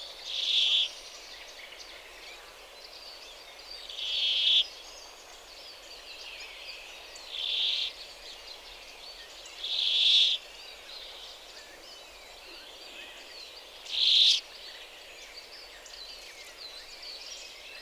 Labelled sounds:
Brambling (Fringilla montifringilla)
- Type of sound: song